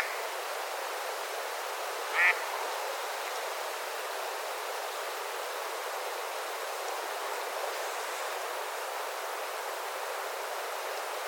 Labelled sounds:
Mallard (Anas platyrhynchos)
- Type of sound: call